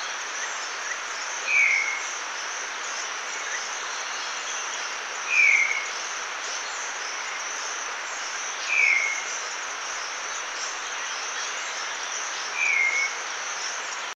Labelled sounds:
Thyolo Alethe (Chamaetylas choloensis)
- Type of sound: song